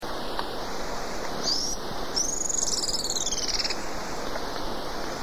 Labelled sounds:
White-banded Tyrannulet (Mecocerculus stictopterus)
- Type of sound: call
- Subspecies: taeniopterus
- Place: Chojña Khota, first lower camp; near Inquisivi, La Paz, Bolivia
- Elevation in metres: 3100
- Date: 1993-12-07 7:00